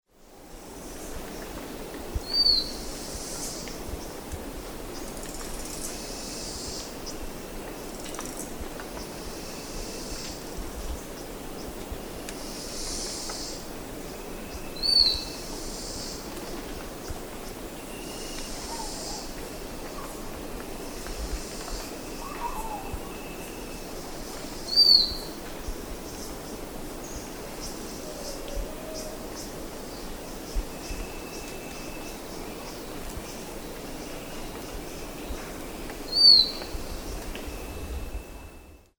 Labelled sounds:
Peruvian Antpitta (Grallaricula peruviana)
- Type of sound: song
- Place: Napo: 'Cabañas San Isidro', 1-2 km SW Cosanga, Ecuador
- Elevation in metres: 2050